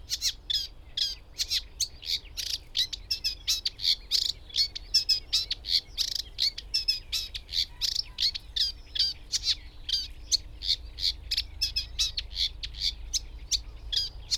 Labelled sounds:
Eurasian Reed Warbler (Acrocephalus scirpaceus)
- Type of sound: song